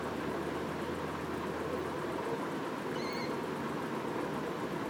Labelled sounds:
Little Grebe (Tachybaptus ruficollis)
- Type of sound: call, nocturnal flight call
- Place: Goeree-Overflakkee (near Ooltgensplaat), Goeree-Overflakkee, Zuid-Holland, Netherlands
- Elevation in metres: 0
- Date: 2021-09-19 20:44
- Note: (Water) rail? Wader? Long-eared owl? Can't find a match